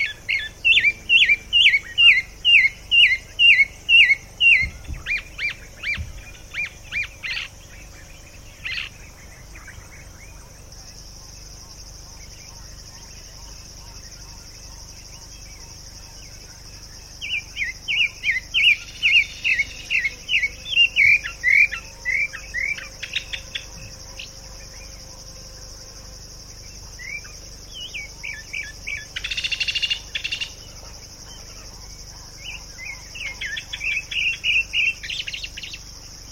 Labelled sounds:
African Thrush (Turdus pelios)
- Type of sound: song and alarm at the end